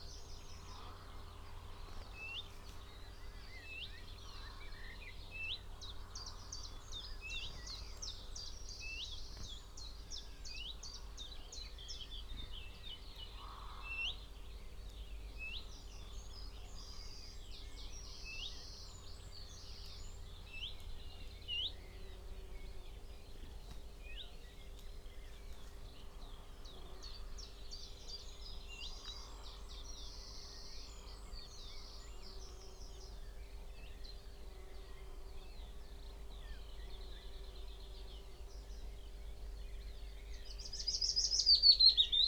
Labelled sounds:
Willow Warbler (Phylloscopus trochilus)